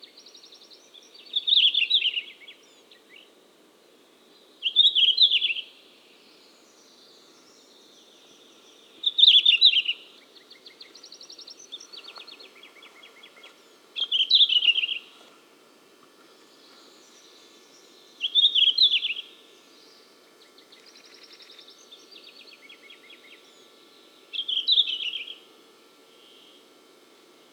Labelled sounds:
Red-flanked Bluetail (Tarsiger cyanurus)
- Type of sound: song
- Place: Slyudyansky District, Irkutskaya oblast, Russian Federation
- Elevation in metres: 500
- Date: 2019-06-27 05:00